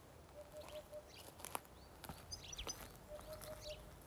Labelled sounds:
Eurasian Hoopoe (Upupa epops)
- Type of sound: call
- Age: adult
- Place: Troodos, Limassol, Cyprus
- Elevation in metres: 1700
- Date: 2023-04-20 10:30
- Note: Calls from bird in open wooded area